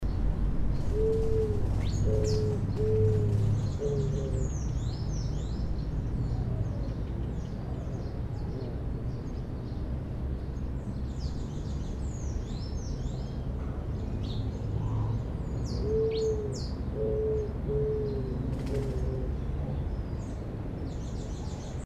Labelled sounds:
Eared Dove (Zenaida auriculata)
- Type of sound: song
- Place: Salta: Capital, Salta: Ciudad del Milagro, Argentina
- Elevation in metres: 1230
- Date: 2015-11-20 06:33
- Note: same bird as XC291308